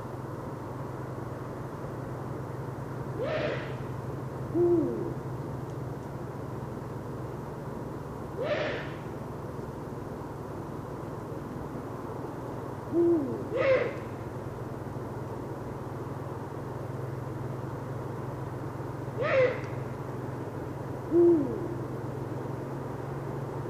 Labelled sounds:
Eurasian Eagle-Owl (Bubo bubo)